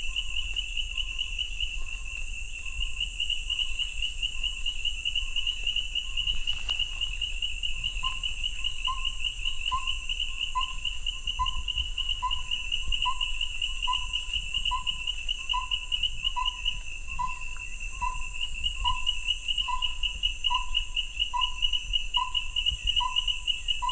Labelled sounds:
Red-rumped Tinkerbird (Pogoniulus atroflavus)
- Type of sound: song